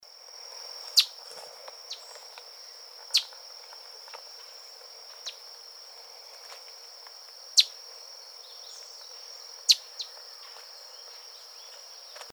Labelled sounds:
Ruby-crowned Tanager (Tachyphonus coronatus)
- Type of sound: call
- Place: Parque Estadual Intervales, SP, Brazil
- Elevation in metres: 850
- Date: 2011-02-15 14:05
- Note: Natural calls from female of pair. Fluttered to ground at start of recording to capture insect, then flew up into small tree amid scrub and scattered trees by buildings